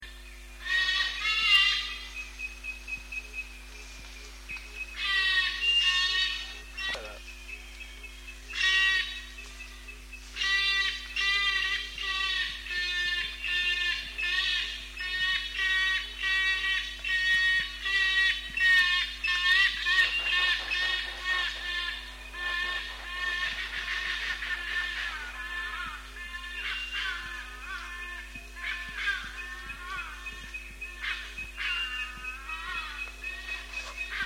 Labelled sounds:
Yellow-casqued Hornbill (Ceratogymna elata)
- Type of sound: call
- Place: Gola North, Sierra Leone
- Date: 2006-12-10
- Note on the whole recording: possible including Brown-cheekd Hornbill at the end